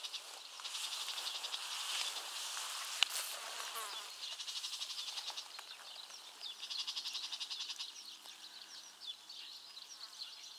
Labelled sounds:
Woodchat Shrike (Lanius senator)